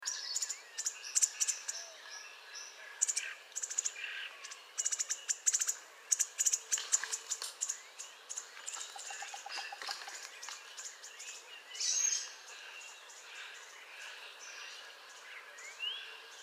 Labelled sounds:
Mexican Woodnymph (Eupherusa ridgwayi)
- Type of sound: flight call
- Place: Tecuitata (pueblo), Nayarit, Mexico
- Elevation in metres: 500
- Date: 2019-04-28 07:57
- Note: naked eye ID (so less certain than desirable, but it sounds right)